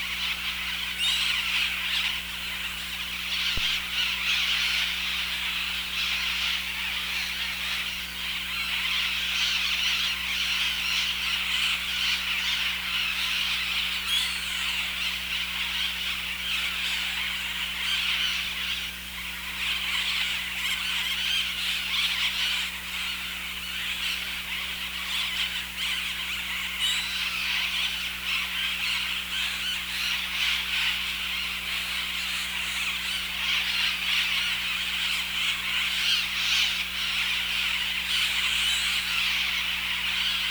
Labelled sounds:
Blue-crowned Parakeet (Thectocercus acuticaudatus)
- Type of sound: flight call